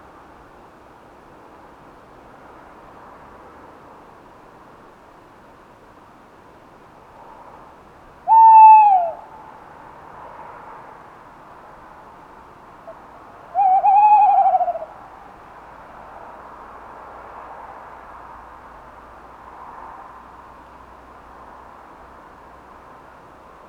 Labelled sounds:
Tawny Owl (Strix aluco)
- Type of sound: song